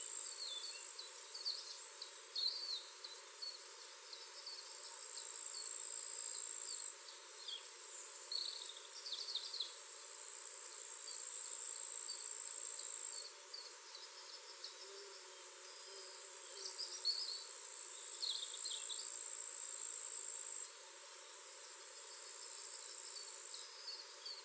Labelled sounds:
European Robin (Erithacus rubecula)
- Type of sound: song